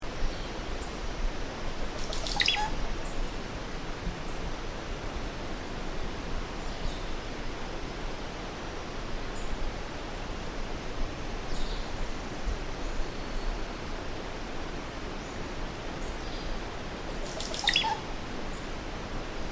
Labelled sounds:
Dusky-green Oropendola (Psarocolius atrovirens)
- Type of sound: call
- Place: Aguas Calientes, Cuzco, Peru
- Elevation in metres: 2040
- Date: 2011-11-15 11:15